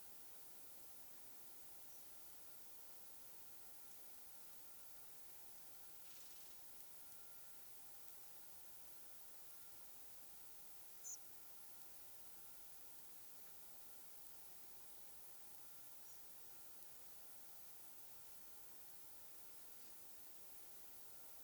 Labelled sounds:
Spotted Flycatcher (Muscicapa striata)
- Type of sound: flight call, nocturnal flight call
- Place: Hov, Uppsala, Uppsala län, Sweden
- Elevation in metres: 30
- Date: 2020-05-22 01:11
- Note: At 00:06 when flying a hole second estimate 20 wb/s but do not last for more than half second caused by passning close enough to the microphone or folding in the wing partially or completely and the enda up in 10 wing beats per second. Similar call XC744351, XC744682